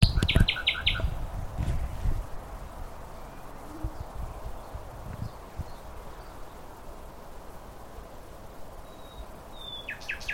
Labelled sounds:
Common Nightingale (Luscinia megarhynchos)
- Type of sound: song
- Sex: male
- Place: Nyköping--Kungsholm, Sweden
- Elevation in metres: 0
- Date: 2021-06-10 22:35